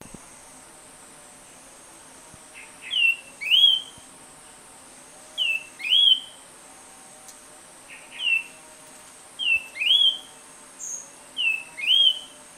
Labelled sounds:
Sumatran Babbler (Pellorneum buettikoferi)
- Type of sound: song
- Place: Landos village, Indonesia
- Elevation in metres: 850
- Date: 2009-02-15 10:00
- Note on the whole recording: Previously uploaded on project Avocet as AV3407. The coordinates, location on map is approximate